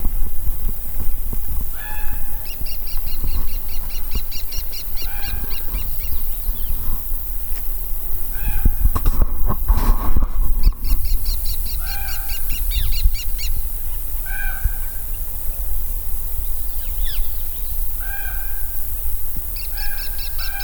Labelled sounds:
American Kestrel (Falco sparverius)
- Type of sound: call, Klee series
- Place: Cornell Township (near Cornell), Delta County, Michigan, United States
- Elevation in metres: 220
- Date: 2023-07-18 11:00